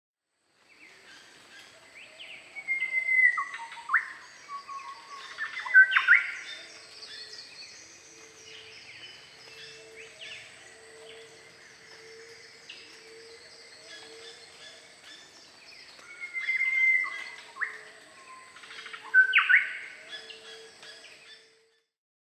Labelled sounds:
Rufous Shrikethrush (Colluricincla rufogaster)
- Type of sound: song
- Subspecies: griseata
- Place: Julatten, Mareeba Shire, Queensland, Australia
- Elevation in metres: 460
- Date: 2020-01-14 08:30